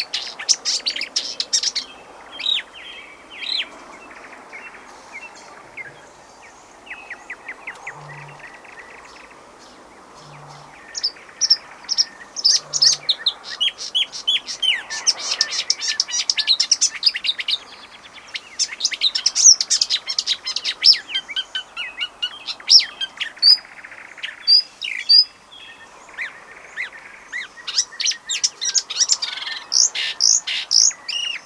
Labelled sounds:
Marsh Warbler (Acrocephalus palustris)
- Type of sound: song